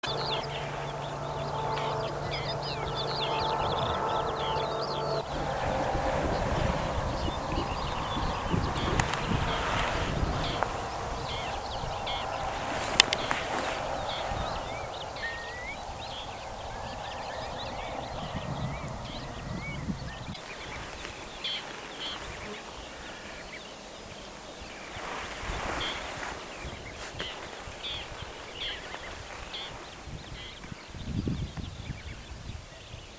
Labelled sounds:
Red-tailed Shrike (Lanius phoenicuroides)
- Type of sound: call
- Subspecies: karelini
- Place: Yrgyz District, Aktobe, Kazakhstan
- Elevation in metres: 120
- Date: 2014-05-17 05:00